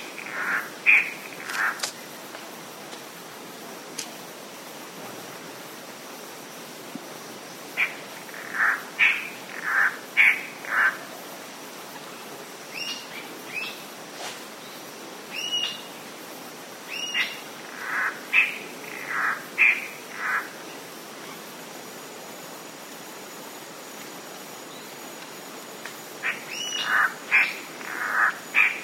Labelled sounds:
Grey Antbird (Cercomacra cinerascens)
- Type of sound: song